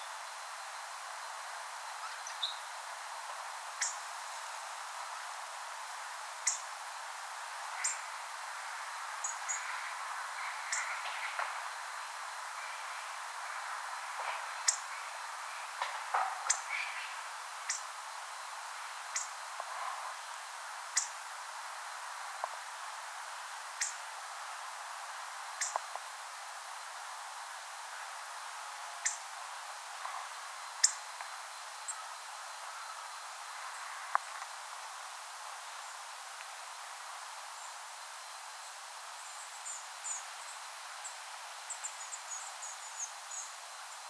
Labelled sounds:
Hawfinch (Coccothraustes coccothraustes)
- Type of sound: call